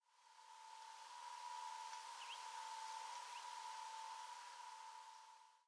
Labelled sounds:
Spotted Redshank (Tringa erythropus)
- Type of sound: nocturnal flight call
- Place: Cassen, Landes, Nouvelle-Aquitaine, France
- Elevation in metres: 50
- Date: 2020-08-04 02:47
- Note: high pass filter (1200Hz, 12db), fade in fade out, amplification +20 db